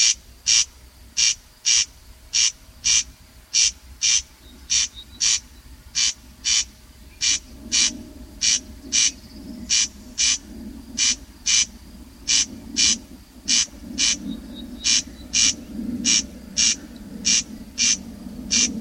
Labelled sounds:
Corn Crake (Crex crex)
- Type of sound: song